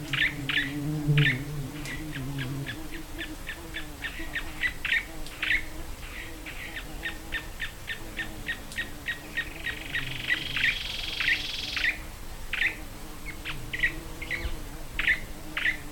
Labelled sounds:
Southern White-fringed Antwren (Formicivora grisea)